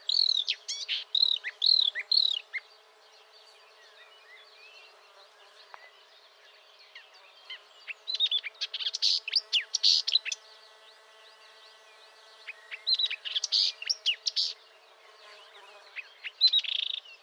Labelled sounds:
Marsh Warbler (Acrocephalus palustris)
- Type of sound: song